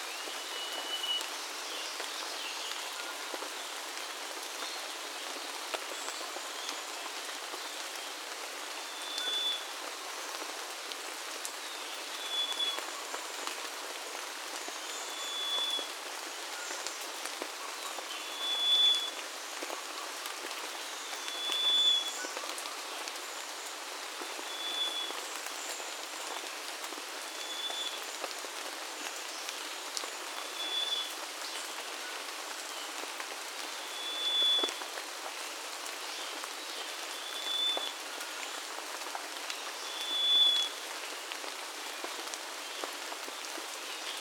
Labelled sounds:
Crossley's Vanga (Mystacornis crossleyi)
- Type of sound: song